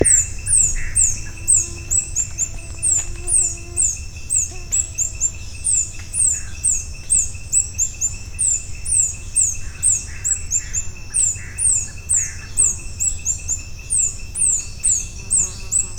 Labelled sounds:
Reddish Hermit (Phaethornis ruber)
- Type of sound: song
- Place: CICRA, PE, Peru
- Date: 2007-12-07 06:11
- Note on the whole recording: track T1640. Habitat: Terra firme/secondary forest. Weather: Warm, windy. Perch height: 2m. Distance to observer: 4m. Id-ed by: Sight+Voice. Sex of main vocalizer: M. Number vocalizing: 1